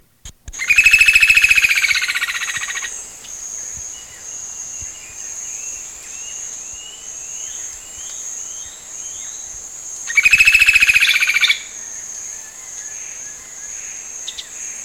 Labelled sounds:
Dusky Antbird (Cercomacroides tyrannina)
- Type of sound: song
- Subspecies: tyrannina
- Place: Lower Rio Caura area, Bolivar, Venezuela
- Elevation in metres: 50
- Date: 1993-10-30
- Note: ID certainty 100%. (Archiv. tape 5 side A track 26 seq. A)